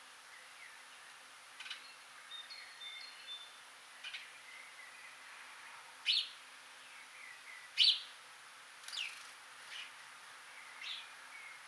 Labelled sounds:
House Sparrow (Passer domesticus)
- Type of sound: call, song
- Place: Bodegraven, Bodegraven-Reeuwijk, Zuid-Holland, Netherlands
- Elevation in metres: 0
- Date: 2020-05-03 7:47